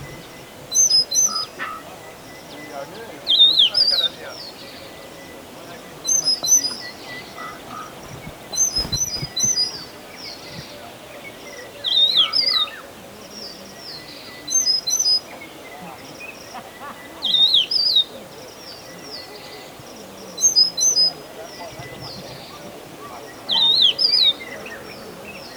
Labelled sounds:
Northern Black Flycatcher (Melaenornis edolioides)
- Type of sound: song
- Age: adult
- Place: Gwassi South (near Magunga), Gwassi, Homa Bay County, Kenya
- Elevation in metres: 1200
- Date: 2023-06-02 07:00